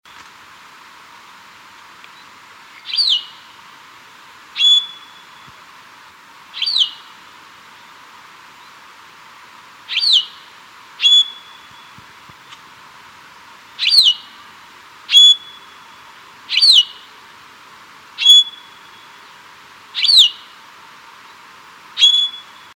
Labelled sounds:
Sombre Greenbul (Andropadus importunus)
- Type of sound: song
- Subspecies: importunus
- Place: Kirstenbosch Botanical Gardens, Cape Town, Western Cape, South Africa
- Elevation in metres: 10
- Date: 2009-07-19